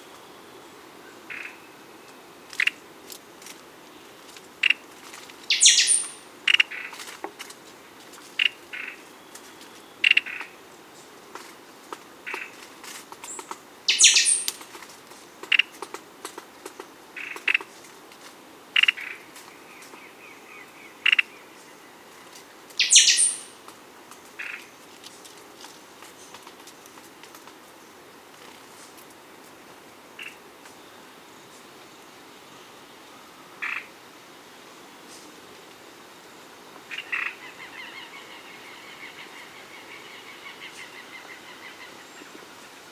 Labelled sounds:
Ochre-faced Tody-Flycatcher (Poecilotriccus plumbeiceps)
- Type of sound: call